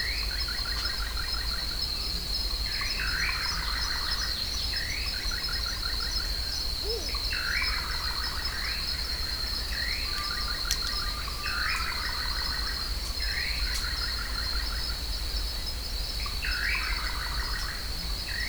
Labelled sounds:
Black-banded Owl (Strix huhula)
- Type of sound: song